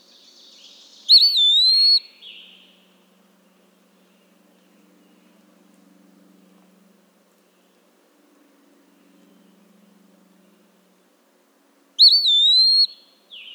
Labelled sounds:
Eastern Wood Pewee (Contopus virens)
- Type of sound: song